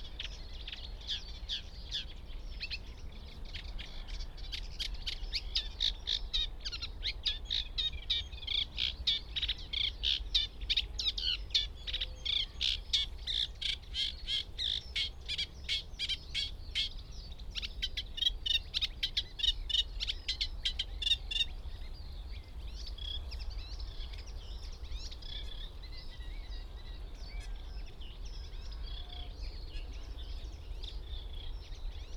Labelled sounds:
Eurasian Reed Warbler (Acrocephalus scirpaceus)
- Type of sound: song